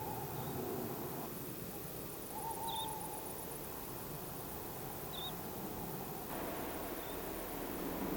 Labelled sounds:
Curlew Sandpiper (Calidris ferruginea)
- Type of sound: flight call, nocturnal flight call
- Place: Belz, Morbihan, Bretagne, France
- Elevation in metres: 10
- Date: 2019-08-28 05:30
- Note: call of migrant bird (the call has not a completely 'vibrato' sound)